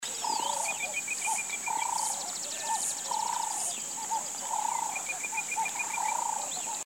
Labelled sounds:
Ring-necked Dove (Streptopelia capicola)
- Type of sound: song
- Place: Gagarus, Kunene Region, Namibia
- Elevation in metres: 1300
- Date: 2019-11-03 11:00
- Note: some other bird not identified